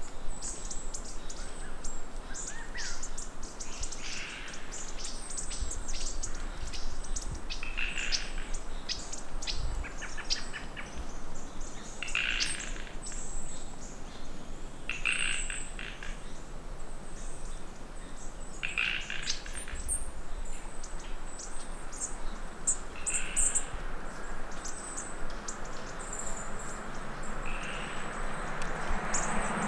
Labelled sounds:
American Bushtit (Psaltriparus minimus)
- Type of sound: call